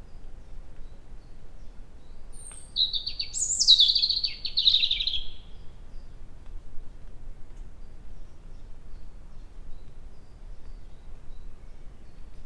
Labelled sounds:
European Robin (Erithacus rubecula)
- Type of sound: song